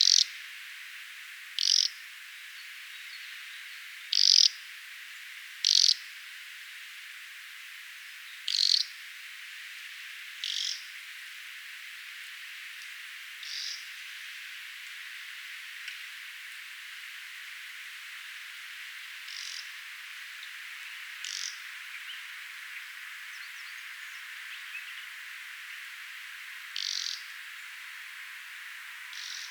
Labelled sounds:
Taiga Flycatcher (Ficedula albicilla)
- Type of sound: call